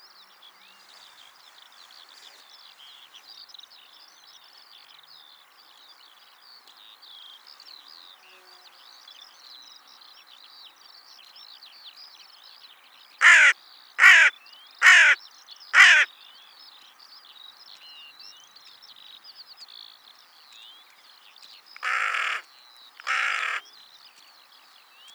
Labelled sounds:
Hooded Crow (Corvus cornix)
- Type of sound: call